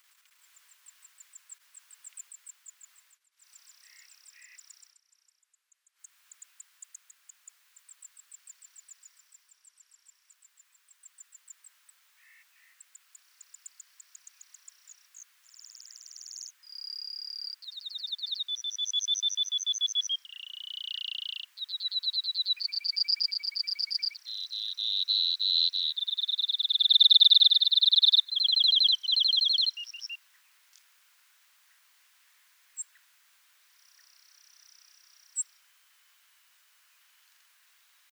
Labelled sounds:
Brewer's Sparrow (Spizella breweri)